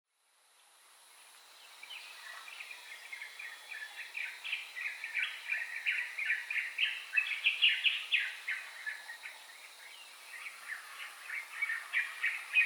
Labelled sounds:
Yellow-whiskered Greenbul (Eurillas latirostris)
- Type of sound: call, song
- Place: Mubwindi trail, Ruhija, Bwindi Impenetrable Forest, Uganda
- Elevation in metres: 2200
- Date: 2015-02-27 08:42